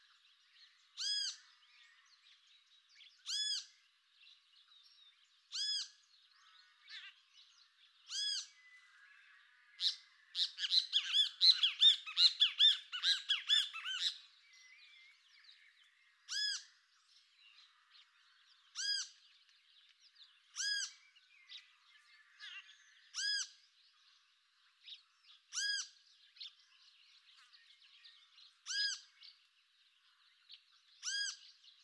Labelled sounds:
Great Kiskadee (Pitangus sulphuratus)
- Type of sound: call
- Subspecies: derbianus
- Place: Oaxaca, San Augustin Etla, terreno de Golf, Mexico
- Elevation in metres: 1700
- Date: 2020-06-08 09:30